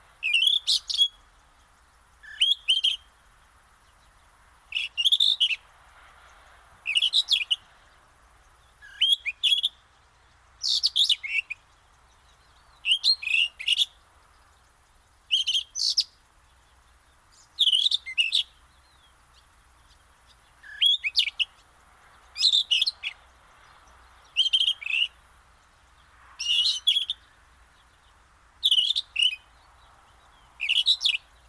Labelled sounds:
Rufous-tailed Scrub Robin (Cercotrichas galactotes)
- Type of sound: song